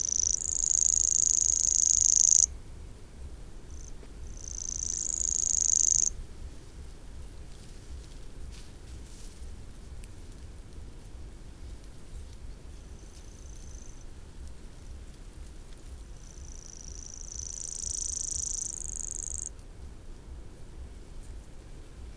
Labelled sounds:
Common Grasshopper Warbler (Locustella naevia)
- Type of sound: song